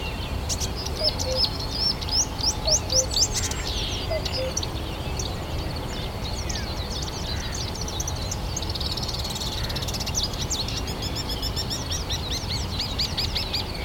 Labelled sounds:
Marsh Warbler (Acrocephalus palustris)
- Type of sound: song